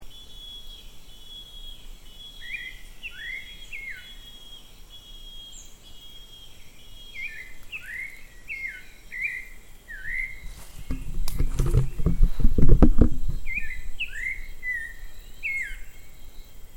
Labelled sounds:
Clay-colored Thrush (Turdus grayi)
- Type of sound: song
- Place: Santa Fé de Antioquia, Antioquia, Colombia
- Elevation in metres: 800
- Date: 2017-06-25 10:00